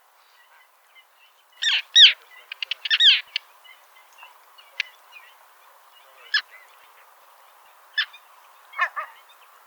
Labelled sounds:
Common Tern (Sterna hirundo)
- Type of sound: call, bill snapping, threat call
- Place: Castiglione della Pescaia, Provincia di Grosseto, Toscana, Italy
- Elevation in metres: 0
- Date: 2015-06-01 09:00